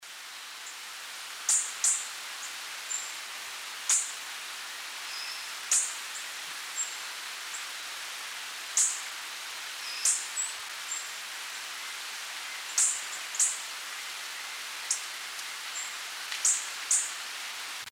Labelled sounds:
Black-capped Hemispingus (Kleinothraupis atropileus)
- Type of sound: call
- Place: Hacienda Las Cruces, area La Ceja-Toche, Mpio Ibague, Tolima, Colombia
- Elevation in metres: 2500
- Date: 1998-06-18 14:12